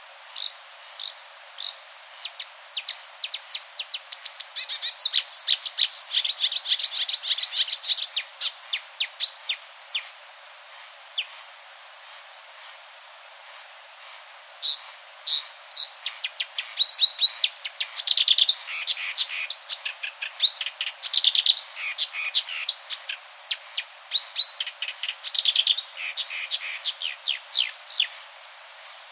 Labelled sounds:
Marsh Warbler (Acrocephalus palustris)